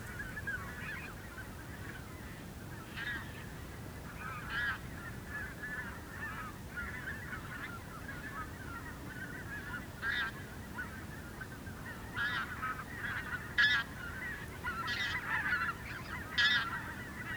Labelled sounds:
Greater White-fronted Goose (Anser albifrons)
- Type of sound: flight call
- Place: Hofírek (near Bratislava), Bratislava IV, Bratislava Region, Slovakia
- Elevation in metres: 140
- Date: 2023-12-28 15:30
- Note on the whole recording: flocks of geese flew over flooded meadows (+3000 birds), clear sky, +7 degrees Celsius, no wind, high-passed